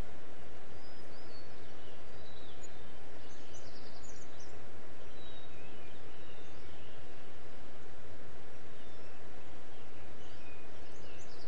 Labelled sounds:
Pacific Wren (Troglodytes pacificus)
- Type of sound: song